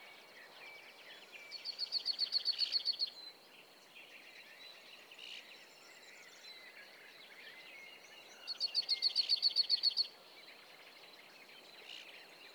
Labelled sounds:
Cirl Bunting (Emberiza cirlus)
- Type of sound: call, song
- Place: Primorsko North, Bulgaria
- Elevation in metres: 80
- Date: 2022-05-09 20:06